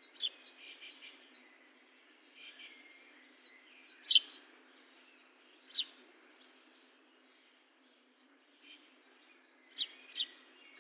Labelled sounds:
House Sparrow (Passer domesticus)